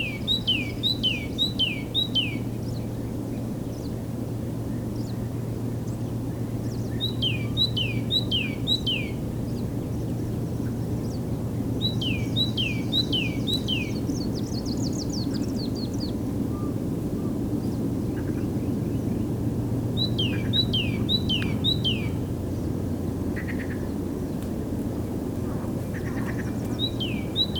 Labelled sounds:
Great Tit (Parus major)